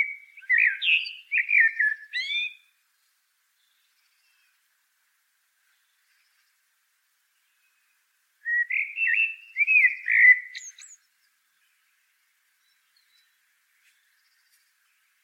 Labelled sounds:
Common Blackbird (Turdus merula)
- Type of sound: song